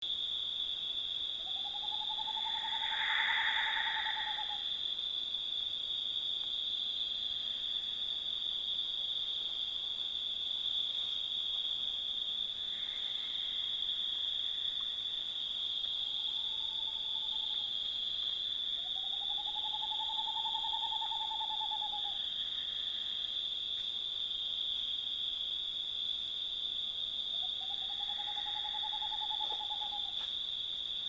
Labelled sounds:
'Santa Marta' Screech-Owl (Megascops sp)
- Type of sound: song
- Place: RNA El Dorado, Sierra de Santa Marta, Magdalena, Colombia
- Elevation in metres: 1900
- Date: 2010-02-08 20:30
- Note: This is an undescribed Screech Owl, without a proper name until such time as IOC recognises this newly discovered taxon